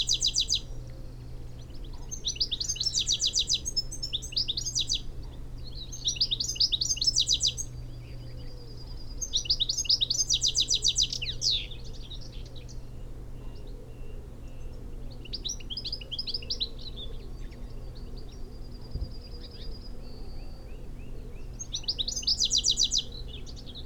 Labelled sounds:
European Goldfinch (Carduelis carduelis)